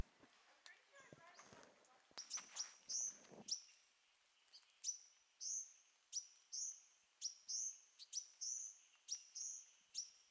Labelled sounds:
Inland Thornbill (Acanthiza apicalis)
- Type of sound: call
- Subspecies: apicalis
- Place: Donnelly River, Shire of Nannup, Western Australia, Australia
- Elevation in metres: 260
- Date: 2017-07-07 07:00
- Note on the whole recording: 2 birds ( presumed pair) calling while foraging approx 2m height in riverside vegetation. Birds were close and may have been reacting to my presence